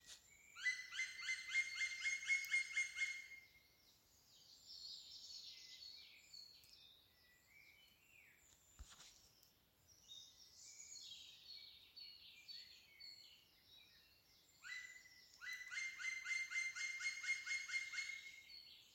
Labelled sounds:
Black Woodpecker (Dryocopus martius)
- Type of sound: song
- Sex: female
- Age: adult
- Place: Sila National Park, Province of Cosenza, Calabria, Italy
- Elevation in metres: 1600
- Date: 2022-05-13 10:00